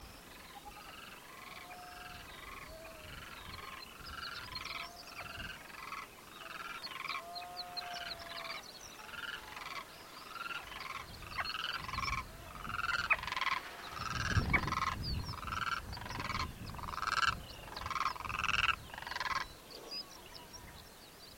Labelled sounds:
Demoiselle Crane (Grus virgo)
- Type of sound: call, flight call
- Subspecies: tibetana
- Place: Baatsagaan, Bayankhongor, Mongolia
- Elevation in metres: 1300
- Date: 2017-05-26 20:00